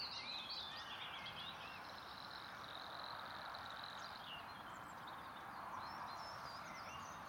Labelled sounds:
Savi's Warbler (Locustella luscinioides)
- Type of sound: subsong
- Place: Hervester Bruch, Dorsten (Recklinghausen), Germany
- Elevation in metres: 30
- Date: 2023-04-22 06:55
- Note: Weakly singing individual on migration in thick willow scrub